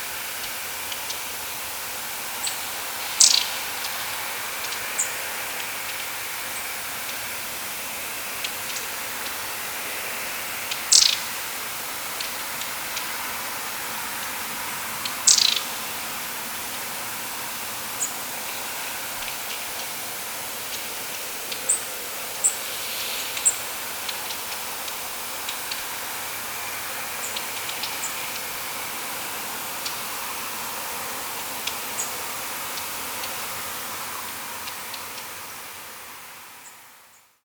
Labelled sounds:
Long-tailed Tit (Aegithalos caudatus)
- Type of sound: call